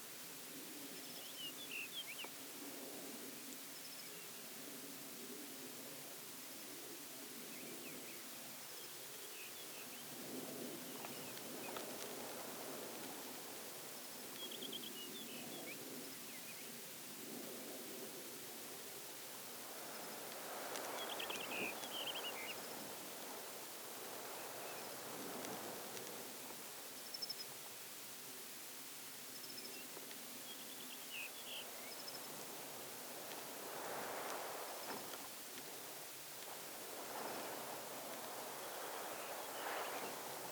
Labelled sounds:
Common Rock Thrush (Monticola saxatilis)
- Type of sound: song